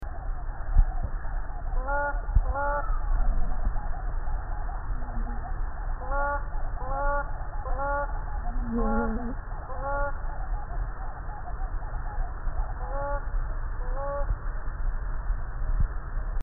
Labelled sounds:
Black Crowned Crane (Balearica pavonina)
- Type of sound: call
- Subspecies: pavonina
- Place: Tchede, Mayo-Danay, Extreme North, Cameroon
- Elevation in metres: 320
- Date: 1997-12-07 06:30